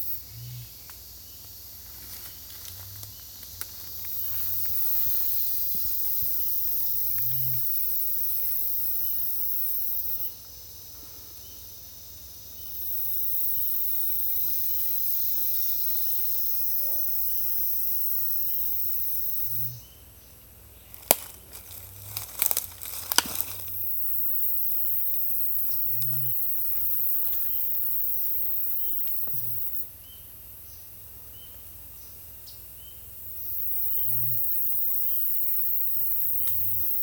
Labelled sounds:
Great Curassow (Crax rubra)
- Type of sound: song